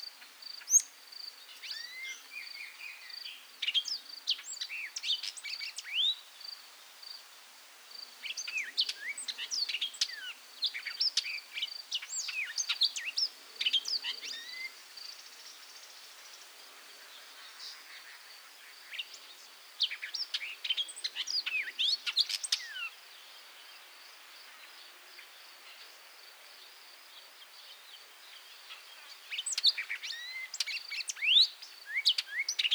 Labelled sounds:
Hooded Oriole (Icterus cucullatus)